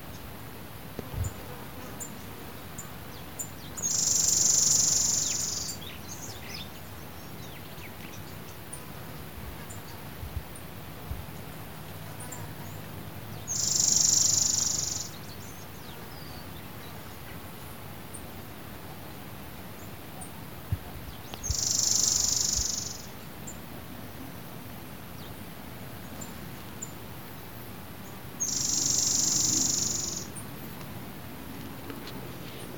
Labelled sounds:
White-sided Flowerpiercer (Diglossa albilatera)
- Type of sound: song